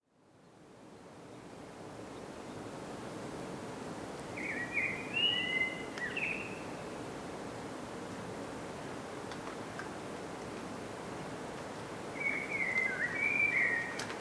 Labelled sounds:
Common Blackbird (Turdus merula)
- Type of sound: song
- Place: Santa Maria, Mato Santo Espírito(near Tavira), Tavira, Faro, Portugal
- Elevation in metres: 30
- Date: 2020-05-04 04:48